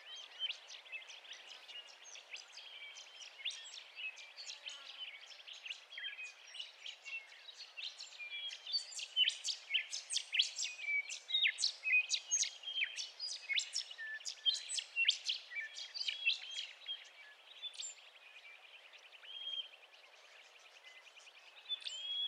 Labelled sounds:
Rufous Songlark (Cincloramphus mathewsi)
- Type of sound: song